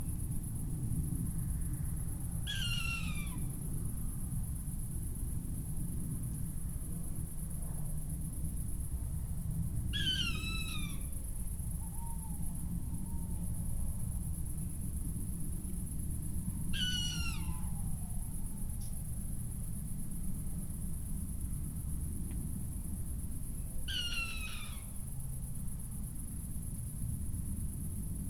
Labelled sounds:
Tawny Owl (Strix aluco)
- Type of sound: call
- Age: juvenile
- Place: Jullouville, Manche, Normandie, France
- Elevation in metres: 90
- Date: 2021-08-21 00:00